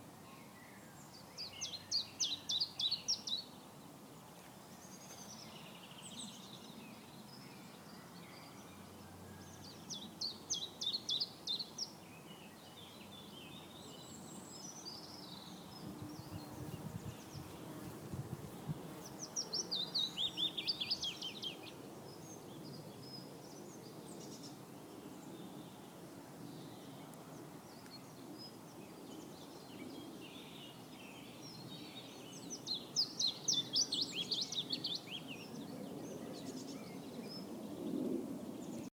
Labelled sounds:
Common Chiffchaff (Phylloscopus collybita)